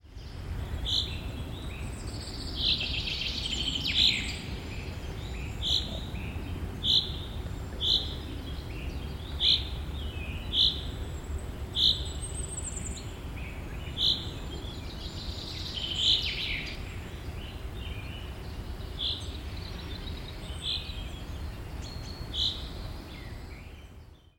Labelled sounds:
Common Chaffinch (Fringilla coelebs)
- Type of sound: call
- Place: Berlin, Berlin, Germany
- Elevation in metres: 70
- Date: 2008-04-30 00:00